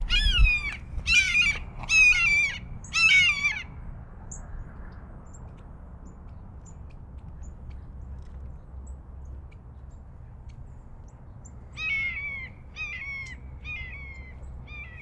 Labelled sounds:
Red-shouldered Hawk (Buteo lineatus)
- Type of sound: call
- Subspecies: lineatus
- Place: Savannah, Chatham County, Georgia, United States
- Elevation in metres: 30
- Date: 2015-01-20 11:30
- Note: Hawk seen in top of deciduous tree calling steadily. I made the mistake of exiting the car and it flew off. Three calls are close range while perched, three more as it becomes more distant